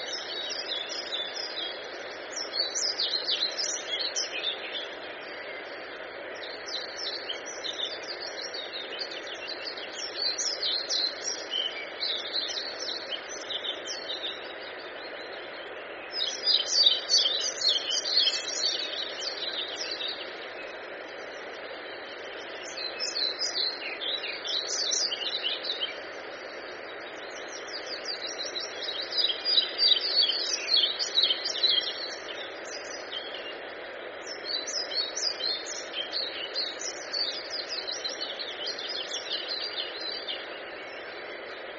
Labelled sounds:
European Pied Flycatcher (Ficedula hypoleuca)
- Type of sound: song